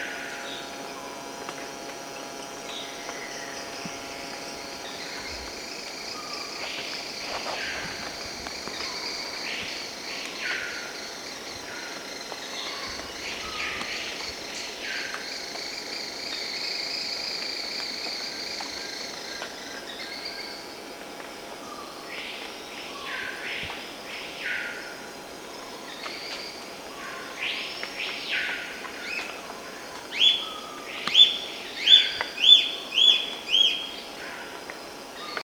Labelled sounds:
Olivaceous Woodcreeper (Sittasomus griseicapillus)
- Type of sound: song